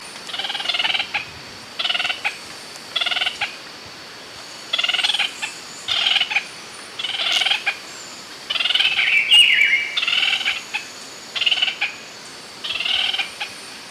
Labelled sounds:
McConnell's Spinetail (Synallaxis macconnelli)
- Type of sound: song
- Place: El Pauji road, Bolivar, Venezuela
- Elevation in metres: 750
- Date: 2002-07-31 09:30
- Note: ID certainty 100%. (Archiv. tape 156 side B track 30 seq. A)